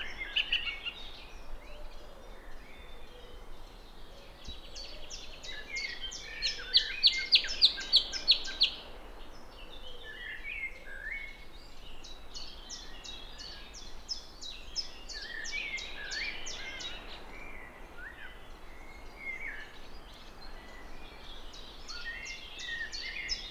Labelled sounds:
Song Thrush (Turdus philomelos)
- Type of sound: song